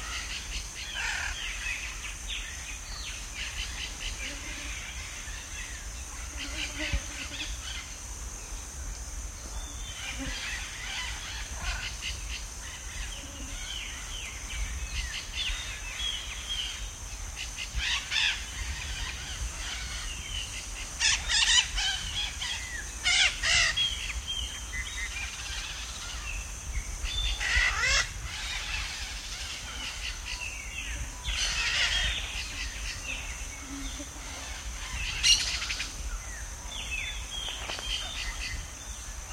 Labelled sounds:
Red-shouldered Macaw (Diopsittaca nobilis)
- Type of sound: call